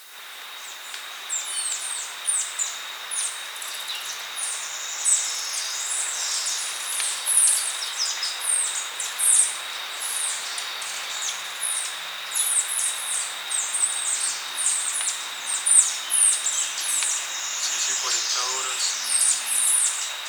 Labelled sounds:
Golden Tanager (Tangara arthus)
- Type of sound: song
- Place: Corredor biológico Pavas-Laureles, Vereda Cruces, Filandia, Quindío, Colombia
- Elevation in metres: 1970
- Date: 2008-01-18 06:35